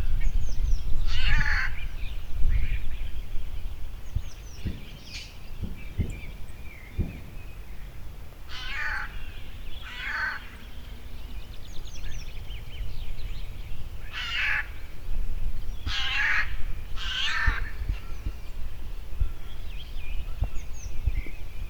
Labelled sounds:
Eurasian Jay (Garrulus glandarius)
- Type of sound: call